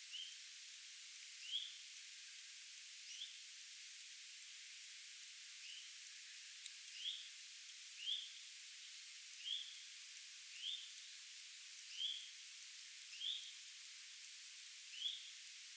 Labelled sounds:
Common Chiffchaff (Phylloscopus collybita)
- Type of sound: call